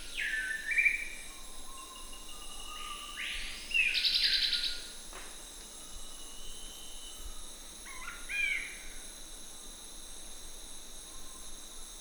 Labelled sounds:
Lawrence's Thrush (Turdus lawrencii)
- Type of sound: song